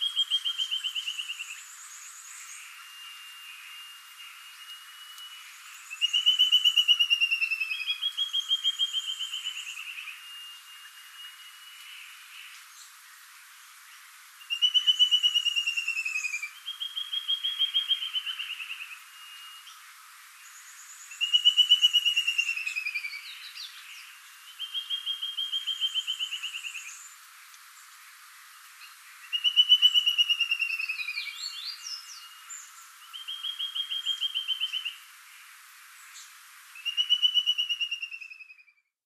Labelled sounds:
Rufous-backed Antvireo (Dysithamnus xanthopterus)
- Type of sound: song